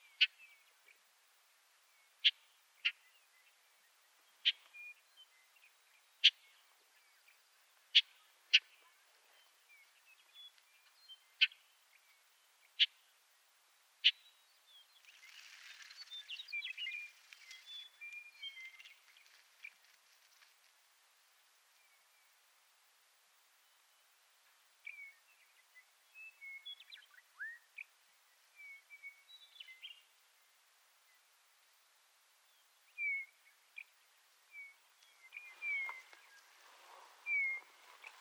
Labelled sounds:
Bobolink (Dolichonyx oryzivorus)
- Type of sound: song